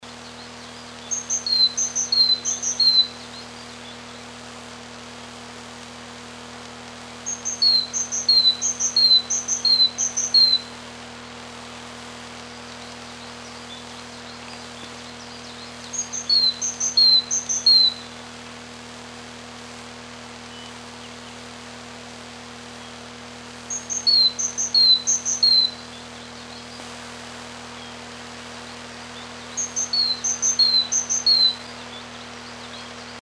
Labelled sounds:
Great Tit (Parus major)
- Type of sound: song
- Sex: male
- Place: Сосновый, Irkutsky District, Иркутская, Russian Federation
- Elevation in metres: 440
- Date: 1994-06-14 10:30